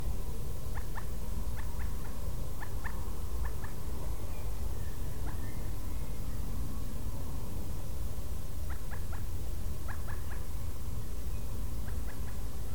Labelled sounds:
Common Moorhen (Gallinula chloropus)
- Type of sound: flight call, nocturnal flight call
- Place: Great Britain (near Hunmanby), North Yorkshire, England, United Kingdom
- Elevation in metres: 60
- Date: 2021-02-27 04:26